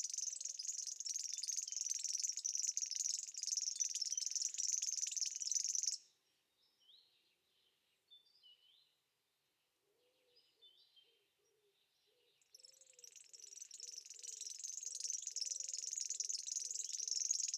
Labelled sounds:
Common Grasshopper Warbler (Locustella naevia)